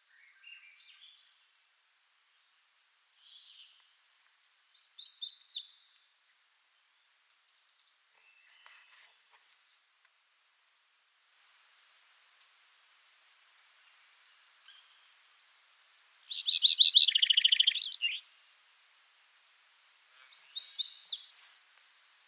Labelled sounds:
Magnolia Warbler (Setophaga magnolia)
- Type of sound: song